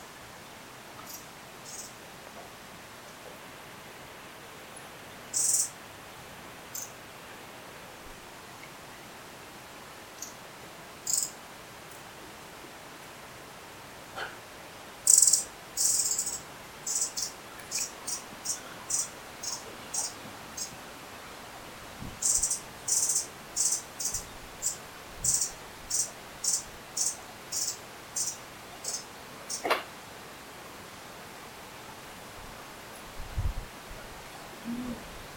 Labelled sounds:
Violet Sabrewing (Campylopterus hemileucurus)
- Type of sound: call
- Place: Bosque de Paz Biological Reserve, Costa Rica
- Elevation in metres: 1500
- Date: 2019-03-11 11:30